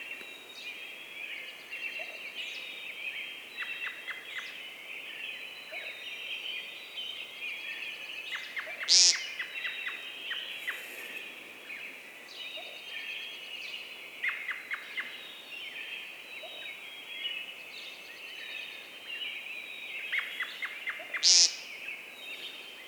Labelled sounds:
American Woodcock (Scolopax minor)